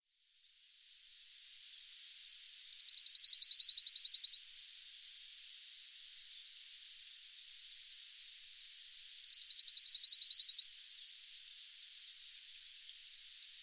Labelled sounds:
Chipping Sparrow (Spizella passerina)
- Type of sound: song
- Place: Canyon, Kananaskis Lakes, Alberta, Canada
- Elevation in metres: 1680
- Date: 2007-06-25 09:13